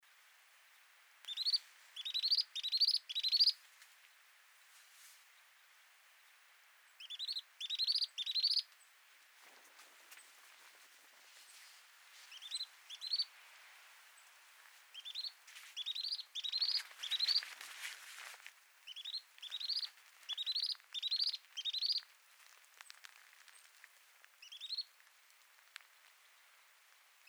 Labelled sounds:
Mouse-colored Thistletail (Asthenes griseomurina)
- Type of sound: song
- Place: Above Salala, Piura, Peru
- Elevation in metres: 3200
- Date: 2014-06-16 09:00
- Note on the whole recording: Response to playback from a bird (different from XC185172) about 1.5m up in treeline scrub. Strong wind